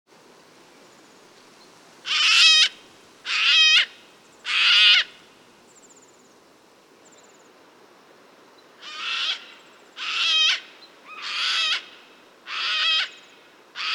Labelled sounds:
Sulphur-crested Cockatoo (Cacatua galerita)
- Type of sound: call
- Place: Brisbane Ranges NP, Melton, Victoria, Australia
- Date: 2011-12-20 18:00